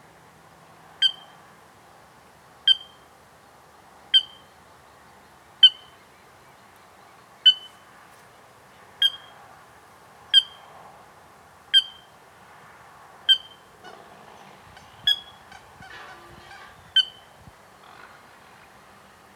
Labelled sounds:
Sora (Porzana carolina)
- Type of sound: call